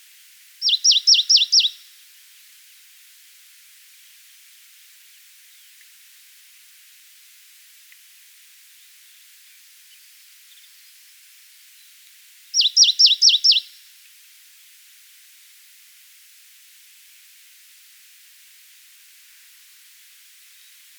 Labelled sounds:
Dusky Warbler (Phylloscopus fuscatus)
- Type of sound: song